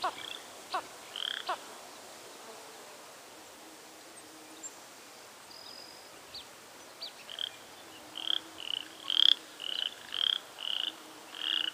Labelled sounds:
Blue-winged Teal (Spatula discors)